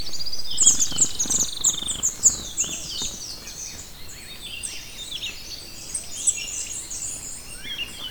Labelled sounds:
Blue-capped Tanager (Sporathraupis cyanocephala)
- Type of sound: song
- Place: Apa-Apa, La Paz, BO, Bolivia
- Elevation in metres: 2400
- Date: 2005-12-04 06:21
- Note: track T504. Habitat: Cloudforest. Weather: Clearish, drizzle later. Perch height: 10m. Distance to observer: 10m. Id-ed by: Voice. Sex of main vocalizer: ?. Number vocalizing: 1